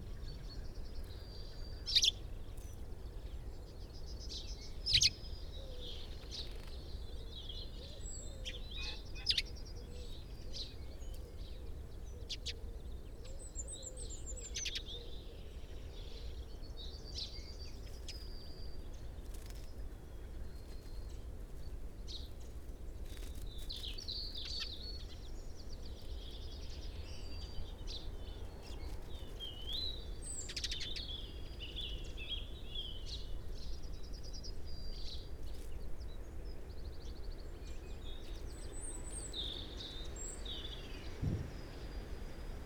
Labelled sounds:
Eurasian Tree Sparrow (Passer montanus)
- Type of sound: call